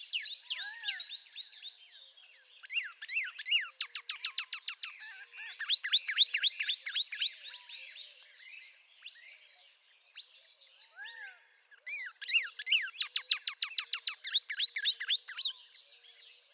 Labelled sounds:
Northern Cardinal (Cardinalis cardinalis)